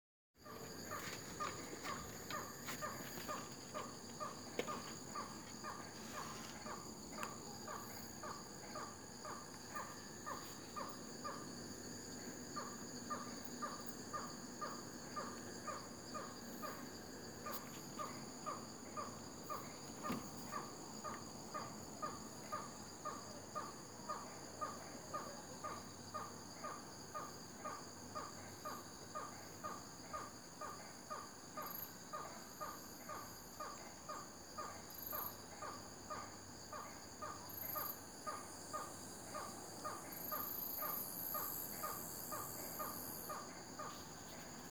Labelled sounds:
Red-necked Crake (Rallina tricolor)
- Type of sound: call
- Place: Manoora, Cairns Regional, Queensland, Australia
- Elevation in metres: 6
- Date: 2018-01-31 22:38
- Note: Recorded to obtain positive identification when I initially guessed it was a frog call. Calls randomly at night or dawn before or during rain in a freshwater swampy area in a small reserve in a suburb in Cairns. Has only been heard this summer in the past 18 years so it seems to be non resident and a single specimen. A local birdwatcher seems to think the call is that of a Red necked Crake